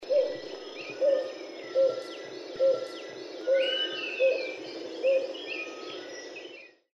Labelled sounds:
Narina Trogon (Apaloderma narina)
- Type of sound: song
- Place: Oribi gorge, Kwazulu-Natal, South Africa
- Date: 2014-10-31 06:00